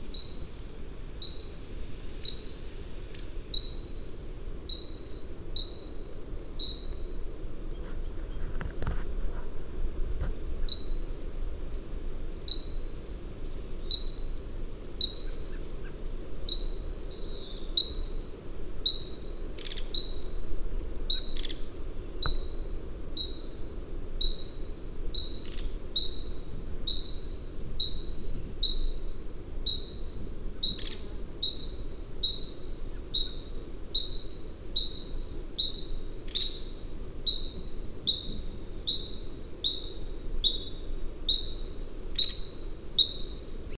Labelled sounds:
Thick-billed Fox Sparrow (Passerella megarhyncha)
- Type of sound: call